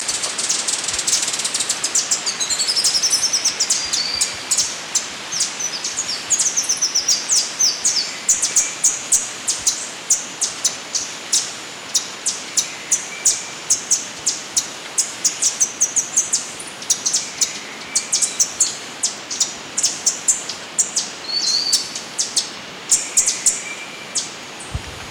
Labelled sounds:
Guira Tanager (Hemithraupis guira)
- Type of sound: call, song
- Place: El Pauji road, Bolivar, Venezuela
- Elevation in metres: 750
- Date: 2002-07-31 10:30
- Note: ID certainty 100%. (Archiv. tape 156 side B track 51 seq. A)